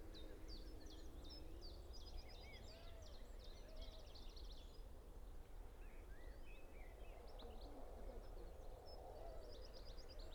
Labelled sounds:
Eurasian Wren (Troglodytes troglodytes)
- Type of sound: song